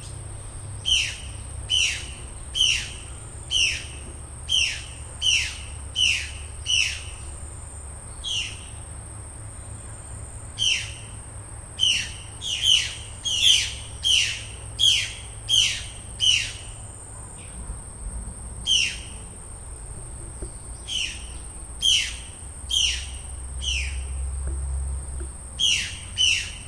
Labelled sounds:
Violaceous Jay (Cyanocorax violaceus)
- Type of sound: song